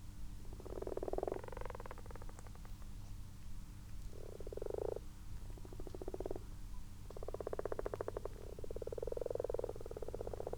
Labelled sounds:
Common Frog (Rana temporaria)
- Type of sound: advertisement call